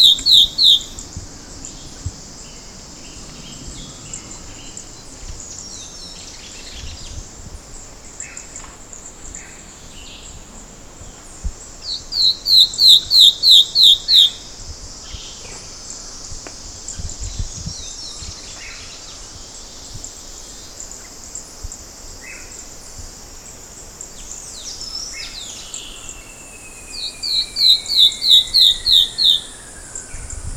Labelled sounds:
Star-throated Antwren (Rhopias gularis)
- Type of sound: song